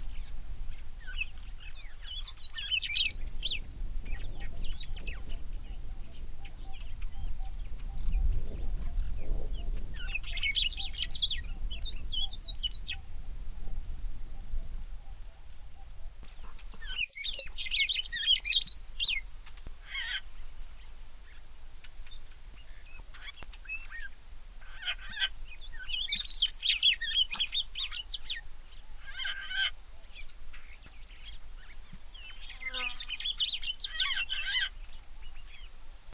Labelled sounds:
Chestnut-crowned Sparrow-Weaver (Plocepasser superciliosus)
- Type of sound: song
- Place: Jemma Valley, Ethiopia
- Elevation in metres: 1500
- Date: 2013-03-18 10:30
- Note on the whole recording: A pair sitting next each other in an acacia(?) tree at approx. 20m distance. Not enirely certain whether both birds vocalized or only one (the male). One bird later dropped to the ground and started feeding, leaving the other in the tree. See observation and photos